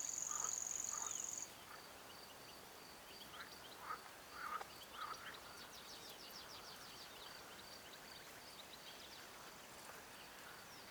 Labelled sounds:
Common Grasshopper Warbler (Locustella naevia)
- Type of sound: song